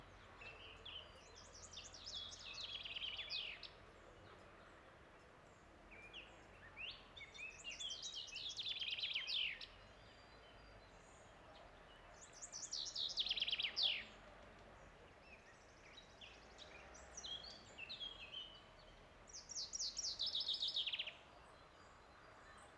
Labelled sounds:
Common Chaffinch (Fringilla coelebs)
- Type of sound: song
- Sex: male
- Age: adult
- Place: Bratislava, Bratislava IV, Bratislavský kraj, Slovakia
- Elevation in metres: 140
- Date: 2023-05-05 10:30
- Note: the alluvial forest, clear sky, light breeze, +17 degrees Celsius, high-passed